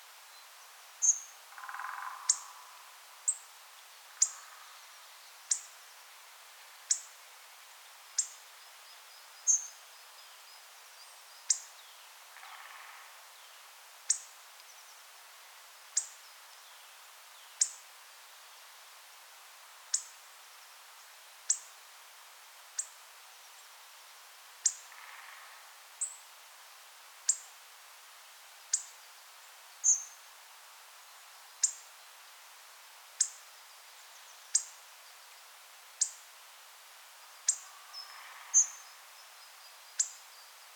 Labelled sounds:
Hawfinch (Coccothraustes coccothraustes)
- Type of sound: song
- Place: Hoog Soeren, Apeldoorn, Gelderland, Netherlands
- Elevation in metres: 100
- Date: 2019-02-15 11:30
- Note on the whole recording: Vogel kort gezien, vliegend van de ene Beuk naar de andere Beuk. Habitat: oud loofbos, voornamelijk Beuk en Eik